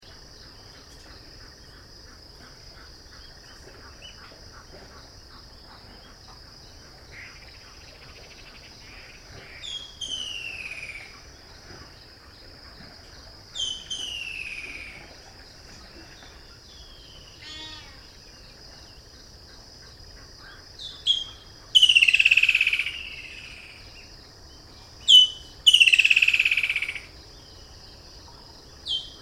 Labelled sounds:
Woodland Kingfisher (Halcyon senegalensis)
- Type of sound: song
- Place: Chiredzi, Masvingo Province, Zimbabwe
- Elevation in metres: 300
- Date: 2019-12-06 04:30
- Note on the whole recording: A hippo calls from the water during the recording and towards the end a Plains Zebra calls